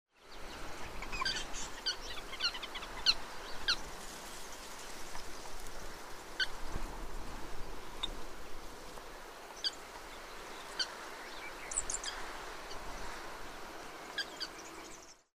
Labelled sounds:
Australian Crake (Porzana fluminea)
- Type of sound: call
- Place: Western Treatment Plant, Victoria, Australia
- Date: 2023-10-12 14:00